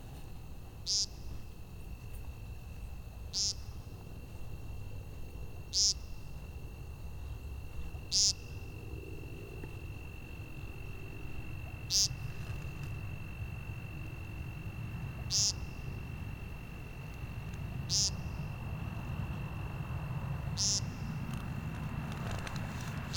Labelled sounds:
American Woodcock (Scolopax minor)
- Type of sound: call